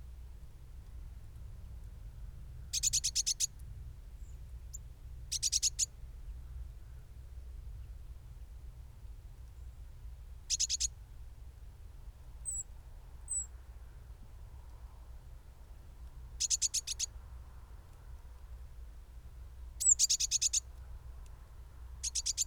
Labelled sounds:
Eurasian Blue Tit (Cyanistes caeruleus)
- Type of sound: call